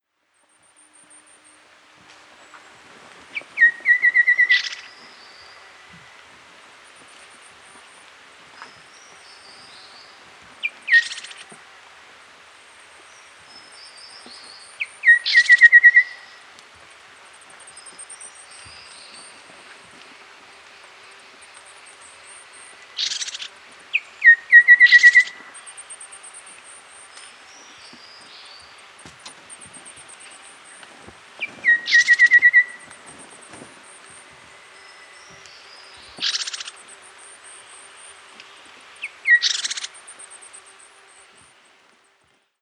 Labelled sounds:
Rufous-capped Babbler (Cyanoderma ruficeps)
- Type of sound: song
- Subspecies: praecognitum
- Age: adult
- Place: Alishan Township, Chiayi County, Taiwan
- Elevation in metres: 2200
- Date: 2017-09-30 08:00